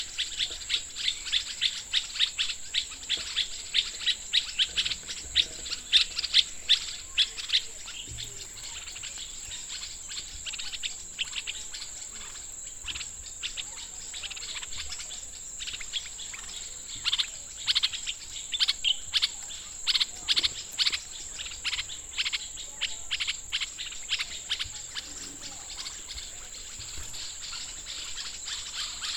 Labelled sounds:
Common Bulbul (Pycnonotus barbatus)
- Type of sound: alarm call
- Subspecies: inornatus
- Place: Larabanga, West Gonja, Northern Region, Ghana
- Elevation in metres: 170
- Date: 2001-01-25 18:00
- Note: No modification. Excited calls from a flock at dusk from the edge of Larabanga village, possibly alarming at a predator